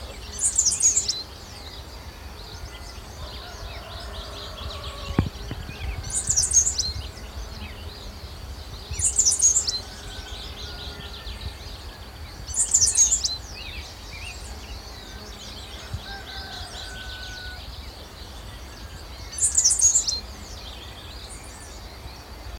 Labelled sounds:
Dull-colored Grassquit (Asemospiza obscura)
- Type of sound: song